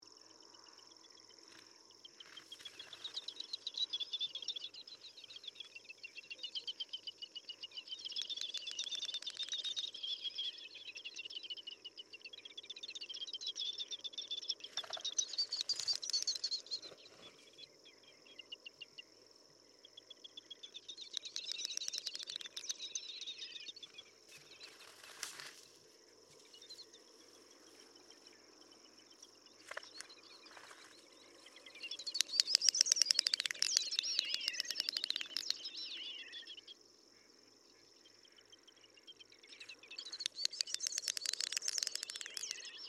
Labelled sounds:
Great Snipe (Gallinago media)
- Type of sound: song, lekking song
- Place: Narew Valley, Poland
- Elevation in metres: 150
- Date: 2012-05-14 21:00